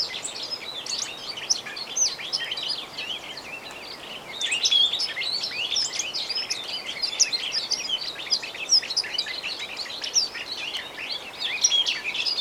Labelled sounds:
Rustic Bunting (Emberiza rustica)
- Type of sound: song